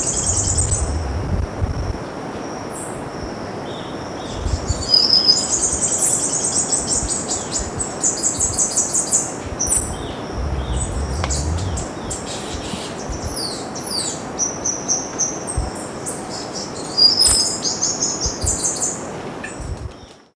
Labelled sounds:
Slate-colored Seedeater (Sporophila schistacea)
- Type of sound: song